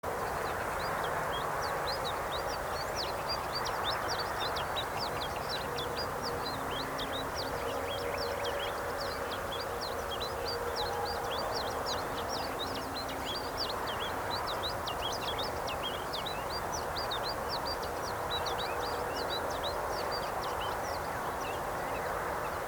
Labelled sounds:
Common Chiffchaff (Phylloscopus collybita)
- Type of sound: song
- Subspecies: tristis
- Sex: male
- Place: Kitab, Kitab District, Kashkadarya Province, Uzbekistan
- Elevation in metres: 650
- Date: 2014-05-11 06:30